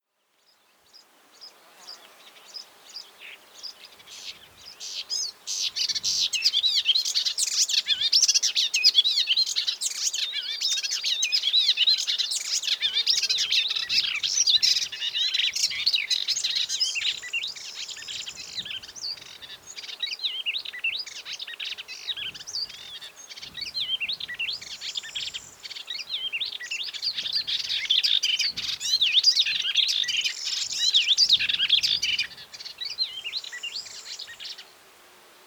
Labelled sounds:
Melodious Warbler (Hippolais polyglotta)
- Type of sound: song
- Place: Hammam Bourguiba, Ain Draham, Jendouba, Tunisia
- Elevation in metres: 190
- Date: 2015-05-14 09:00